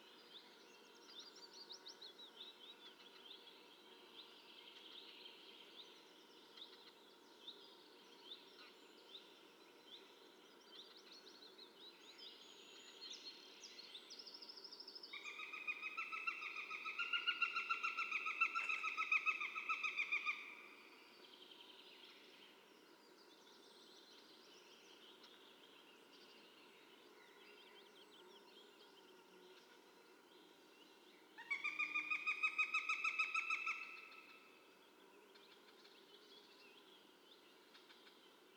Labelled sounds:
Northern Goshawk (Accipiter gentilis)
- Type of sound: call